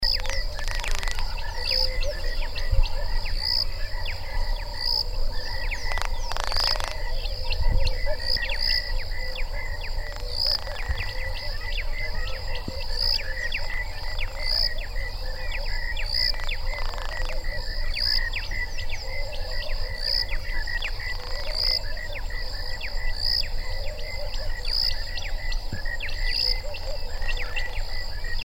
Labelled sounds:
Flappet Lark (Mirafra rufocinnamomea)
- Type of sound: flight call
- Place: Kruger Park, Ehlanzeni, Mpumalanga, South Africa
- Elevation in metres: 360
- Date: 2017-03-05 06:30